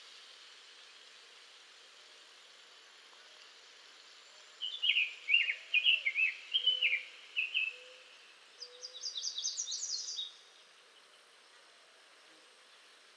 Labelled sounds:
Summer Tanager (Piranga rubra)
- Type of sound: song